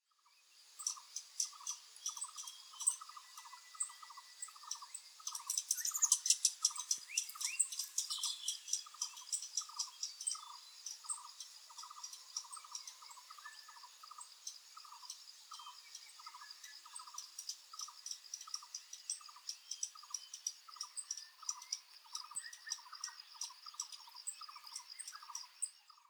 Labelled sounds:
Scarlet-backed Flowerpecker (Dicaeum cruentatum)
- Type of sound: call
- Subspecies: cruentatum
- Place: Nahm Dong park, Ban Xiang, Luang Prabang, Laos
- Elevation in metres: 550
- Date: 2021-04-13 07:30